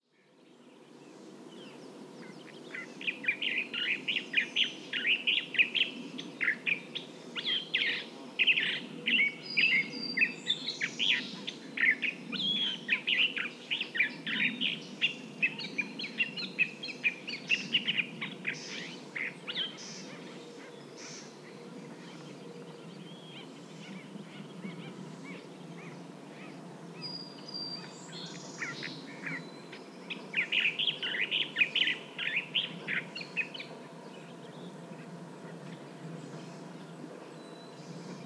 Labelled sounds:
California Thrasher (Toxostoma redivivum)
- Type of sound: song
- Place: Santa Margarita, San Luis Obispo County, California, United States
- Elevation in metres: 420
- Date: 2017-06-20 6:41